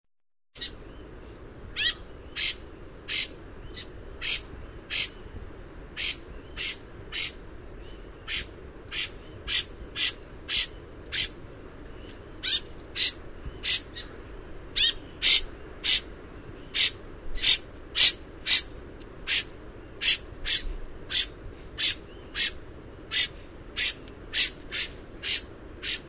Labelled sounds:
Austral Thrush (Turdus falcklandii)
- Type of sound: alarm call
- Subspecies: magellanicus
- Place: Lago Elizalde, Chile
- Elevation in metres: 350
- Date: 2006-01-29